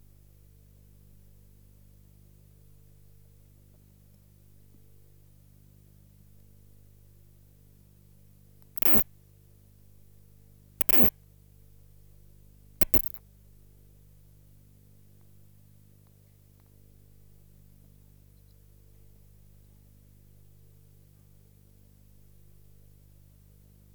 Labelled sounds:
Cyprian Plump Bush-cricket (Isophya mavromoustakisi)
- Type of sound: calling song